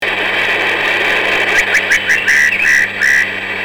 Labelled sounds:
Spot-breasted Parrotbill (Paradoxornis guttaticollis)
- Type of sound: call
- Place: Putao Township (near Kharjo Khar), Putao, Kachin, Myanmar
- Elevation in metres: 420
- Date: 2011-03-15 09:00